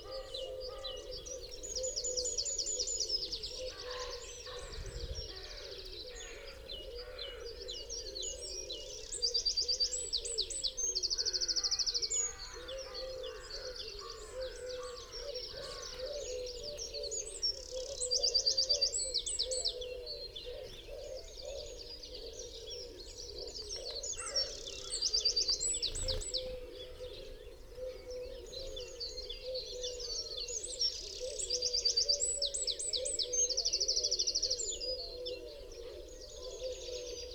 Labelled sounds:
Eurasian Wren (Troglodytes troglodytes)
- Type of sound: song